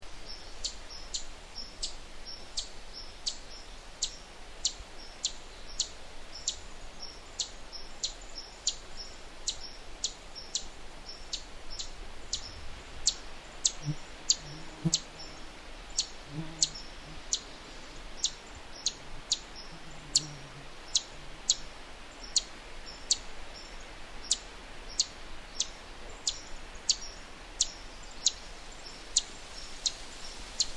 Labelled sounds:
Canada Warbler (Cardellina canadensis)
- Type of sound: call
- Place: Spring Pond Bog, Franklin County, New York, United States
- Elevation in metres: 480
- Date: 2014-06-29 13:00
- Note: One of a pair, in bushes near stream that crossed trail. probably on nesting territory. 5m distant